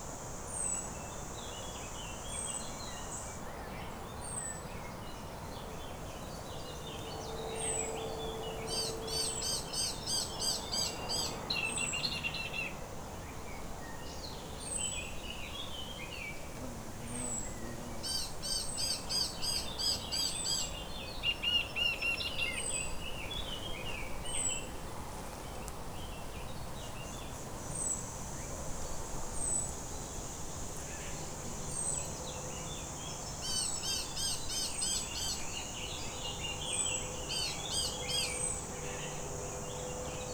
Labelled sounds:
Eurasian Blackcap (Sylvia atricapilla)